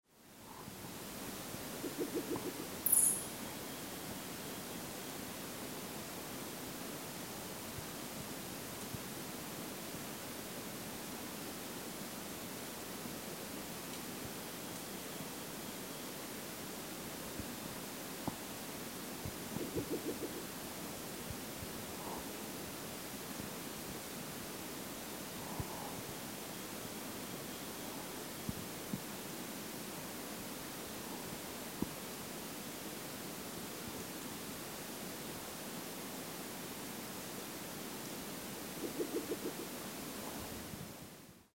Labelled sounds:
Spectacled Owl (Pulsatrix perspicillata)
- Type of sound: song
- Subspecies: chapmani
- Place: Reserva Natural La Ceiba (Zapotillo - Loja) Cabeza de Toro, Ecuador
- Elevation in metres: 460
- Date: 2014-02-12 06:00